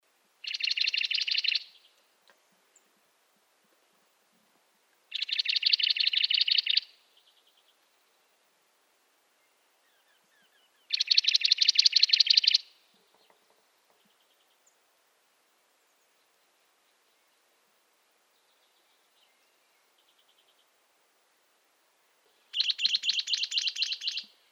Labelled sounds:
Juniper Titmouse (Baeolophus ridgwayi)
- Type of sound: song
- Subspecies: ridgwayi
- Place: Paradise Cemetery, Chiricahua Mountains, Cochise County, Arizona, United States
- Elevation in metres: 1600
- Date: 2015-05-04 07:22
- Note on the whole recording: interval shortened at 0:20 with combination of 2nd and 3rd recordings; it kept moving along, changing song types on new perch of exposed snag; 2nd of four recordings of this bird as on XC